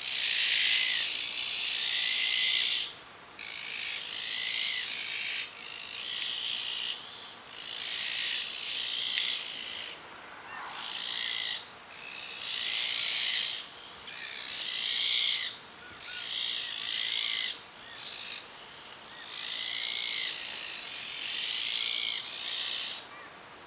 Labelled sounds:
Iberian Magpie (Cyanopica cooki)